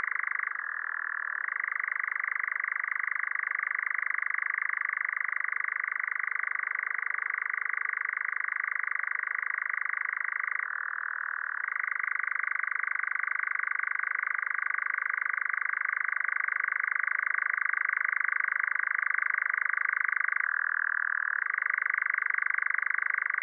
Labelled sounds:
European Nightjar (Caprimulgus europaeus)
- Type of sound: song